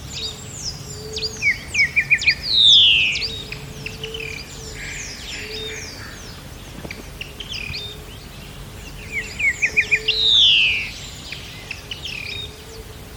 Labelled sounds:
Blue-grey Saltator (Saltator coerulescens)
- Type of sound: song